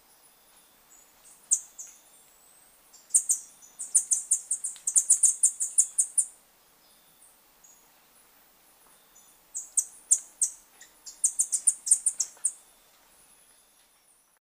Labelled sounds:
Flame-faced Tanager (Tangara parzudakii)
- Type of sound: calls